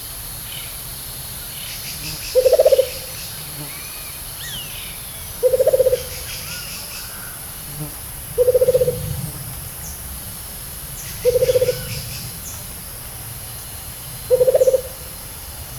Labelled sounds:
Rufous-capped Motmot (Baryphthengus ruficapillus)
- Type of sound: call